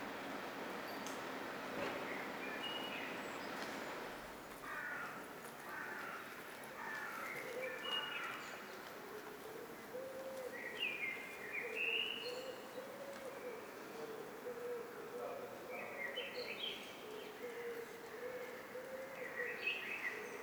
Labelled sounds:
Hooded Crow (Corvus cornix)
- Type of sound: call